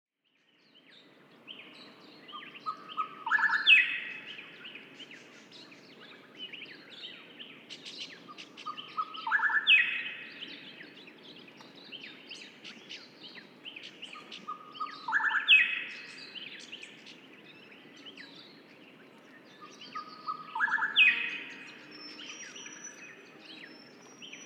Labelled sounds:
Grey Shrikethrush (Colluricincla harmonica)
- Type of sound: song
- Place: Lune River, Huon Valley Council, Tasmania, Australia
- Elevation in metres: 50
- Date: 2020-11-19 09:30